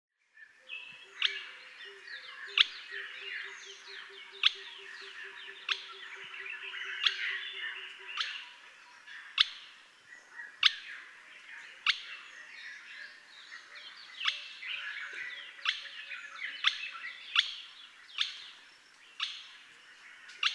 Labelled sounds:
African Goshawk (Accipiter tachiro)
- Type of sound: call
- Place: Nyachisala Forest, Kakoma, Mwinilunga, Northwestern Province, Zambia
- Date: 2019-09-19 05:40